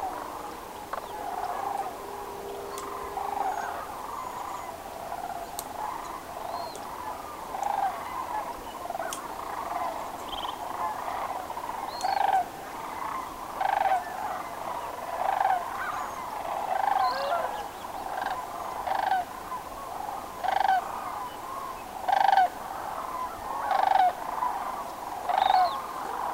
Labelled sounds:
Sandhill Crane (Antigone canadensis)
- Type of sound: call